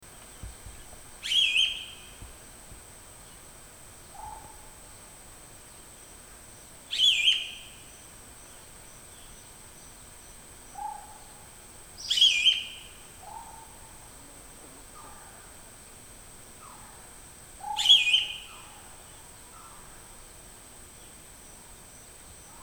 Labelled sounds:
Large Cuckooshrike (Coracina macei)
- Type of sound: call
- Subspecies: siamensis
- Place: Sangkrous Preychheu Community Forest, Cambodia
- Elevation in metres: 60
- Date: 2010-11-13 09:50